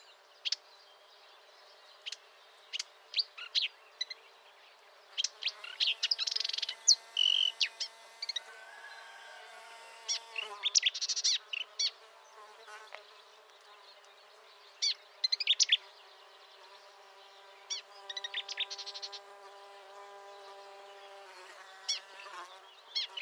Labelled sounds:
Marsh Warbler (Acrocephalus palustris)
- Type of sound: song